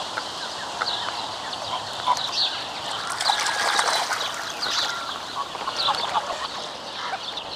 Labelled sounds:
White-headed Duck (Oxyura leucocephala)
- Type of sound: call
- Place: doñana visitable, sevilla, andalucía, Spain
- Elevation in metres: 0
- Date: 2018-05-27 06:30